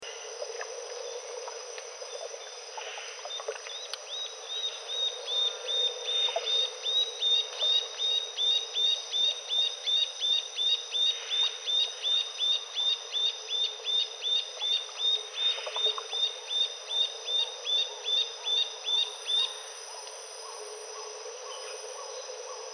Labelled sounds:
Pied Puffbird (Notharchus tectus)
- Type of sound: song
- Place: Uarini, Amazonas, Brazil
- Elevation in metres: 30
- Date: 2014-05-23 16:30